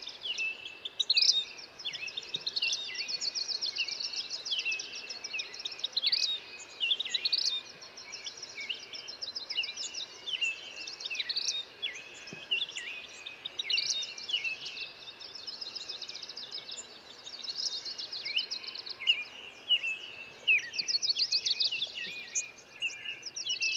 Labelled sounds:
Vermilion Flycatcher (Pyrocephalus obscurus)
- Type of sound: dawn song